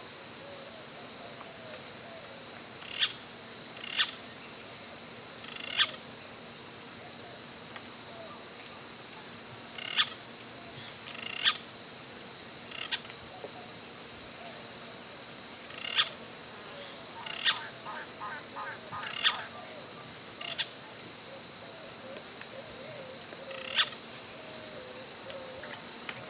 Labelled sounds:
White-throated Flycatcher (Empidonax albigularis)
- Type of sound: song